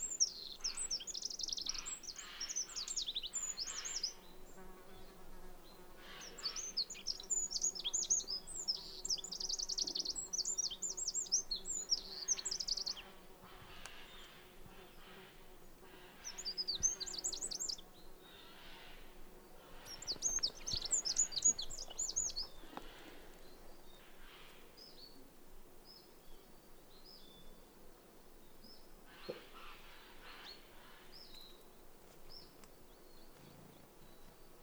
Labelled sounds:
Eurasian Wren (Troglodytes troglodytes)
- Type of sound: song